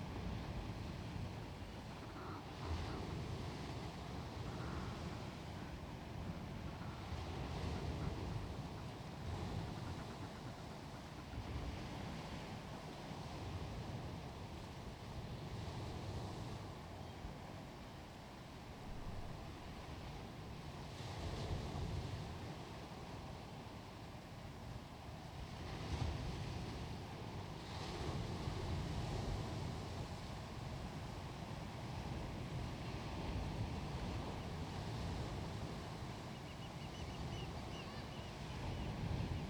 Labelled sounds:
Northern Fulmar (Fulmarus glacialis)
- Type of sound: call